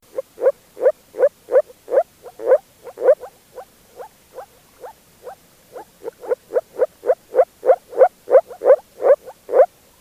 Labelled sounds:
Moor Frog (Rana arvalis)
- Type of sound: advertisement call
- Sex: male
- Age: adult
- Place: Arrondissement de Douai (near Rieulay), Nord, Hauts-de-France, France
- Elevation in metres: 20
- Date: 2008-03-30 01:00